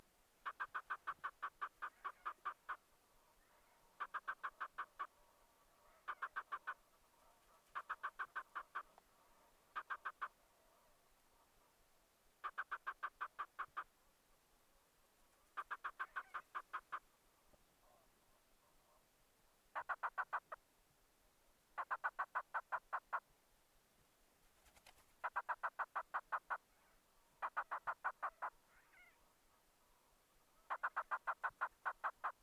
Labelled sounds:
Wilson's Storm Petrel (Oceanites oceanicus)
- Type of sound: song
- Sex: male
- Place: Ile Haute, France
- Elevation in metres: 40
- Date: 2019-12-15 22:00